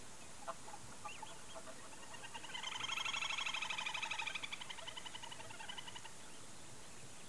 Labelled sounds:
Little Grebe (Tachybaptus ruficollis)
- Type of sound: song
- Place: Rossa, Cork, County Cork, Ireland
- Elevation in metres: 90
- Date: 2022-05-03 02:30
- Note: sm micro